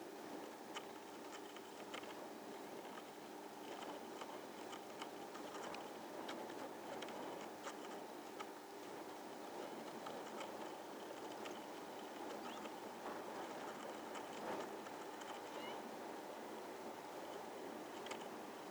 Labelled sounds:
Mongolian Finch (Bucanetes mongolicus)
- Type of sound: nocturnal flight call
- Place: Stepnoy, Sozak, South Kazakhstan Province, Kazakhstan
- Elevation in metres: 260
- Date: 2022-05-27 02:04